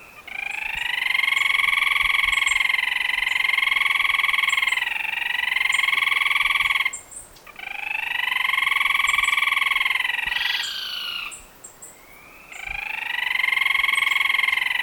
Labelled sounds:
Pale-bellied Tapaculo (Scytalopus griseicollis)